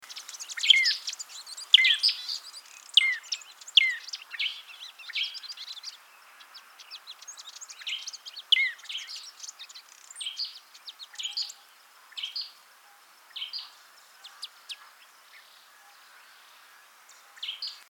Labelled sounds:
Singing Cisticola (Cisticola cantans)
- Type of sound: duet, song
- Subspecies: pictipennis
- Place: PDs Patch, W of Arusha, Arusha Region, Tanzania
- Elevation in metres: 1400
- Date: 2017-11-07 14:43